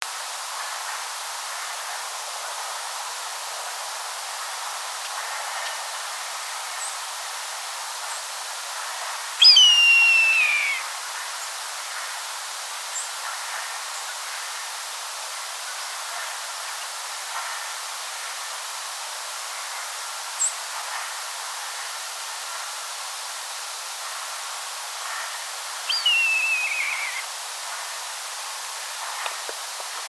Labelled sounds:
Red-tailed Hawk (Buteo jamaicensis)
- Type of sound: call
- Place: Smith Bybee Wetlands, North Portland, Multnomah County, Oregon, United States
- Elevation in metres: 0
- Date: 2019-12-05 13:27